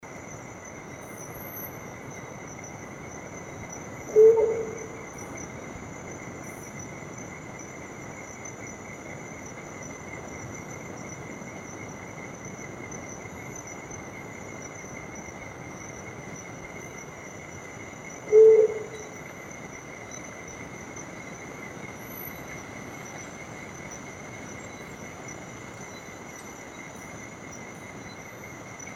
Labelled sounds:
Jamaican Owl (Asio grammicus)
- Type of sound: song
- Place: Port Antonio, Portland Parish, Jamaica
- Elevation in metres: 30
- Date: 2018-02-17 06:00